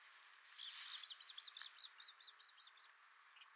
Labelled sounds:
Eurasian Skylark (Alauda arvensis)
- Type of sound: alarm call
- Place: Brunehaut, Hainaut, Wallonie, Belgium
- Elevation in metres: 50
- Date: 2021-03-23 15:00